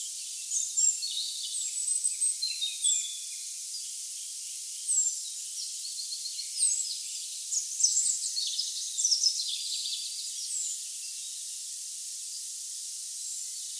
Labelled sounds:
European Robin (Erithacus rubecula)
- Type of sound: alarm call